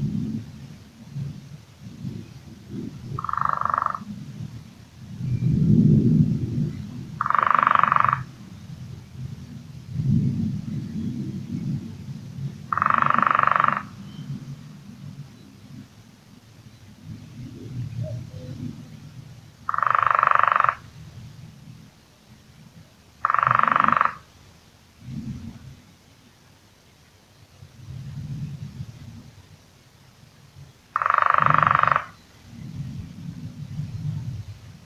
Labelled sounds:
Lesser Spotted Woodpecker (Dryobates minor)
- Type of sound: drumming